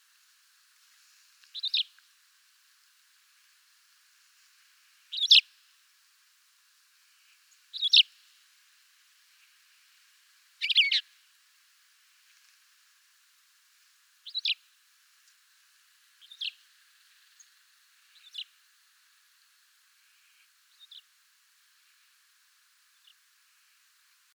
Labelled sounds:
Cassin's Finch (Haemorhous cassinii)
- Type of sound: call